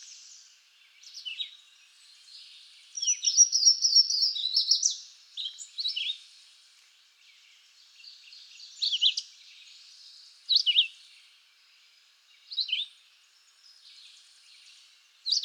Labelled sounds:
Yellow-throated Warbler (Setophaga dominica)
- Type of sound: song